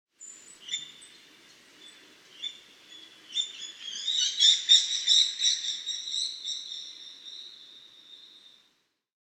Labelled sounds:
Sulphur-winged Parakeet (Pyrrhura hoffmanni)
- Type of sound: call
- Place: Sendero los Quetzales (Cerro Punta side), Panama
- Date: 2015-03-02 11:00